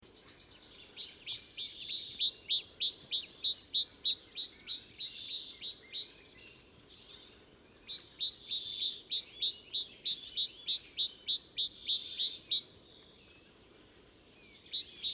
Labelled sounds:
Great Tit (Parus major)
- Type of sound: song
- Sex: male
- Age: adult
- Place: Helgøya, Ringsaker, Hedmark, Norway
- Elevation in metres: 280
- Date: 2022-04-18 10:25